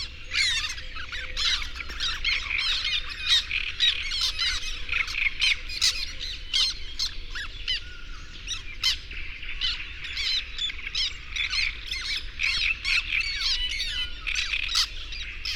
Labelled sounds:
Black Tern (Chlidonias niger)